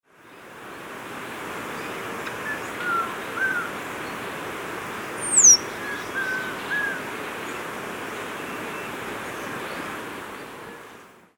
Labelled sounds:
Shiny Cowbird (Molothrus bonariensis)
- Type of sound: call, song
- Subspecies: occidentalis
- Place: Azuay: upper Yunguilla Valley, Ecuador
- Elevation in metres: 1650
- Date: 2002-03-01